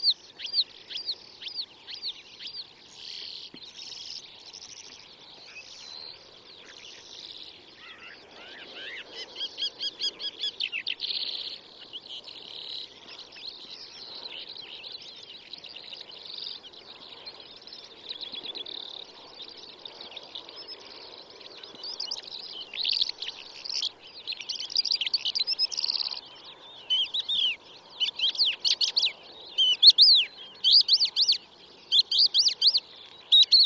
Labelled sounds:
Calandra Lark (Melanocorypha calandra)